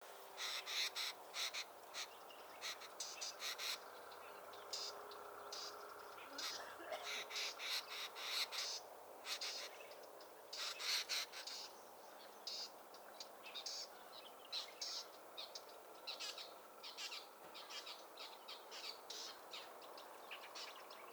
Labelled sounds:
Jungle Babbler (Argya striata)
- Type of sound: call
- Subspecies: sindiana
- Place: Zainabad, Gujarat, India
- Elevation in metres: 20
- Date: 2018-11-10 07:00